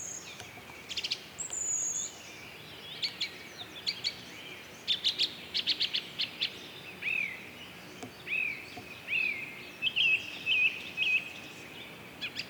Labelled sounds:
Song Thrush (Turdus philomelos)
- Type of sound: song